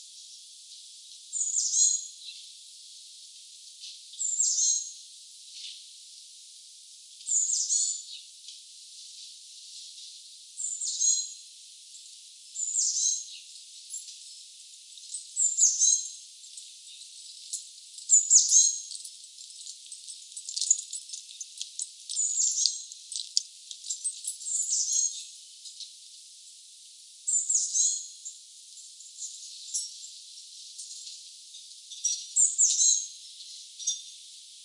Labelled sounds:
Eurasian Blue Tit (Cyanistes caeruleus)
- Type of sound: call